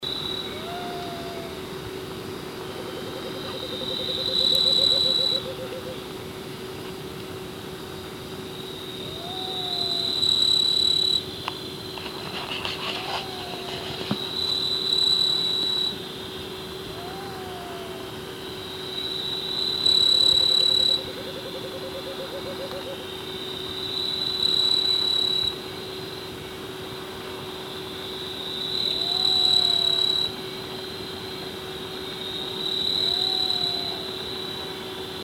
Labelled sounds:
Cinnamon Screech Owl (Megascops petersoni)
- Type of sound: call, song
- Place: Zamora-Chinchipe: Chinapinza at 1700 m, Ecuador
- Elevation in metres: 1700
- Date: 1990-09-17